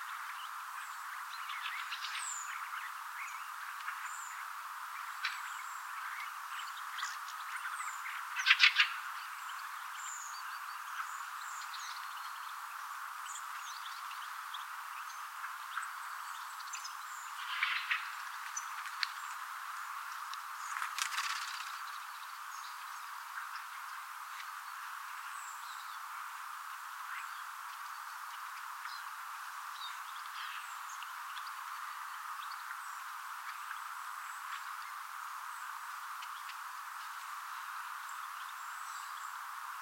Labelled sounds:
Fieldfare (Turdus pilaris)